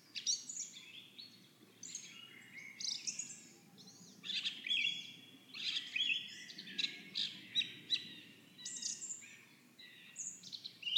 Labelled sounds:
Song Thrush (Turdus philomelos)
- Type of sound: song